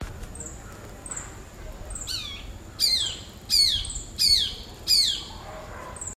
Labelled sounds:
Shikra (Accipiter badius)
- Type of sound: call
- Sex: male
- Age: adult, nestling
- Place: Baduraliya Western province, Sri Lanka
- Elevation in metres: 30
- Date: 2020-04-17 12:30